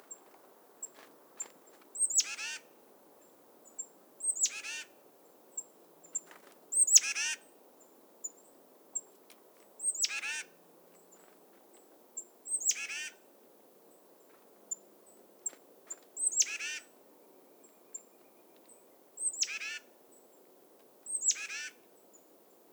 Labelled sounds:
Tufted Titmouse (Baeolophus bicolor)
- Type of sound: call
- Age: adult
- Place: Stony Man Overlook, SNP, Page County, Virginia, United States
- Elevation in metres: 950
- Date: 2024-02-06 10:36